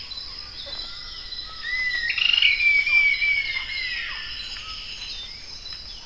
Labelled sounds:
Dusky-tailed Flatbill (Ramphotrigon fuscicauda)
- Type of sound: song
- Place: Rio Cristalino Jungle Lodge, Mato Grosso, Brazil
- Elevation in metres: 200
- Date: 2005-07-22 06:45